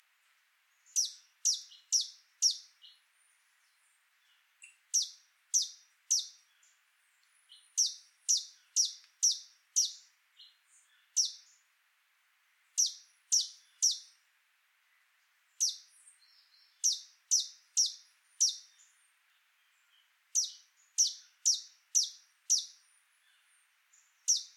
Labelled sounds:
Brown Violetear (Colibri delphinae)
- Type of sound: song
- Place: Mindo (near San Carlos), Cantón San Miguel de Los Bancos, Pichincha, Ecuador
- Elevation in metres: 1500
- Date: 2023-08-15 10:30